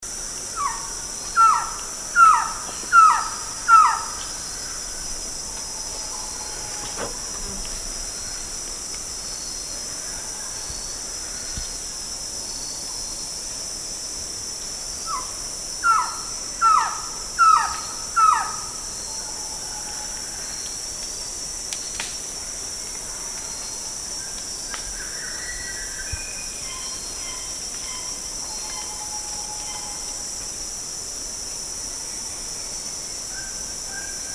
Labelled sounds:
Red-naped Trogon (Harpactes kasumba)
- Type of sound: song
- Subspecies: kasumba
- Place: Taman Negara, Pahang, Malaysia
- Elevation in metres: 75
- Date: 2008-06-01 10:57